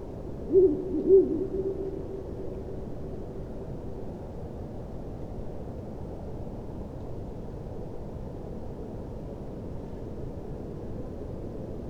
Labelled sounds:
Ural Owl (Strix uralensis)
- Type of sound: song